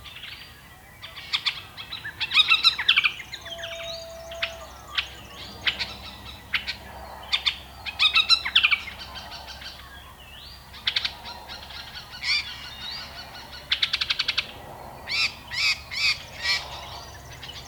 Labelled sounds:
Purple-gaped Honeyeater (Lichenostomus cratitius)